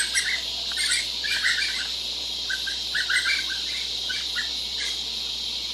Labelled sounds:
Santarem Parakeet (Pyrrhura amazonum)
- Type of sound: call
- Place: Cristalino Jungle Lodge, MT, Brazil
- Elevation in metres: 260
- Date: 2018-08-30 09:30